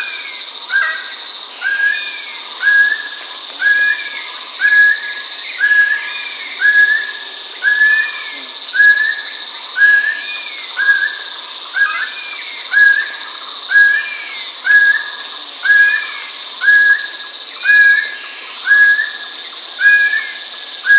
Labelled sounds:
Rufous-collared Kingfisher (Actenoides concretus)
- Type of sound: song